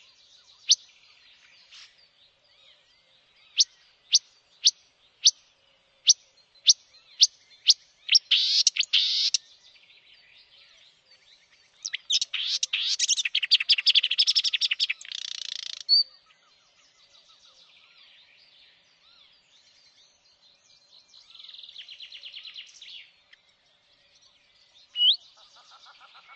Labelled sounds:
Marsh Warbler (Acrocephalus palustris)
- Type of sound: song